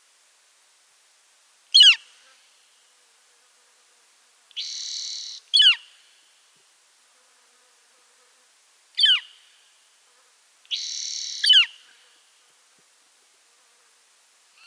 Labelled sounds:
Spotted Towhee (Pipilo maculatus)
- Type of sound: song